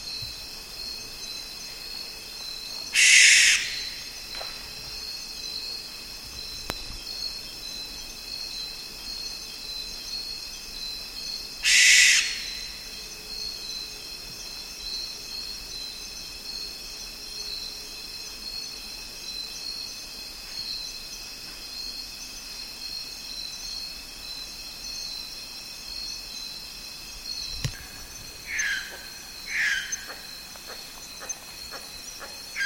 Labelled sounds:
Sulawesi Masked Owl (Tyto rosenbergii)
- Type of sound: call